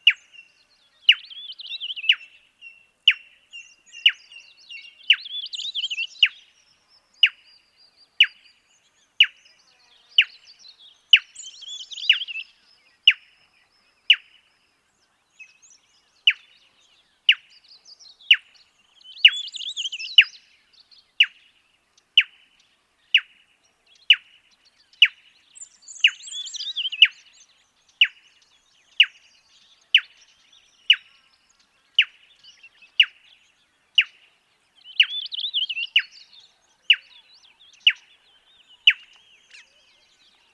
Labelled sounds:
Grey Wren-Warbler (Calamonastes simplex)
- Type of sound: call